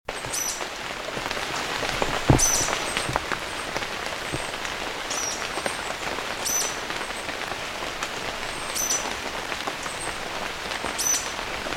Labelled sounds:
Rufous-breasted Flycatcher (Leptopogon rufipectus)